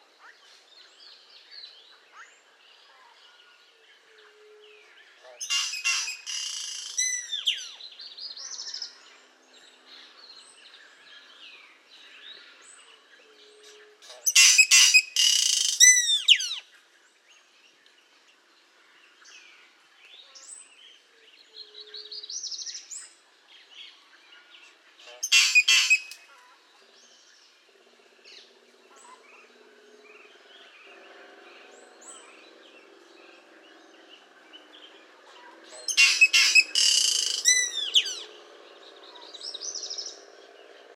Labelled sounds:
Mexican Cacique (Cassiculus melanicterus)